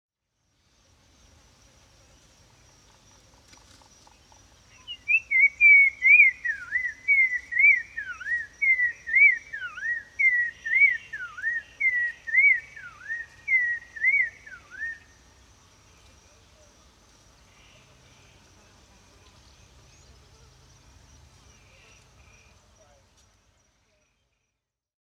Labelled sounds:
Black-crowned Tchagra (Tchagra senegalus)
- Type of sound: song
- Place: Manyeleti Game Reserve, South Africa
- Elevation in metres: 360
- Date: 2023-08-30 07:00